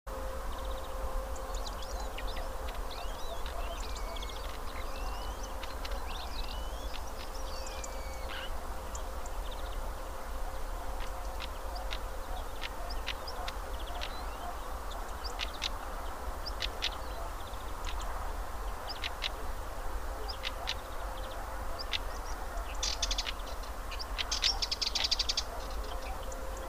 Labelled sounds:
European Stonechat (Saxicola rubicola)
- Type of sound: call, subsong
- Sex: male
- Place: espartinas, sevilla, andalucía, Spain
- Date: 2017-01-07
- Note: Grabación realizada por audiotrampeo en un olivar avandonado cerca del pueblo donde la gente va a pasear y sacar sus mascotas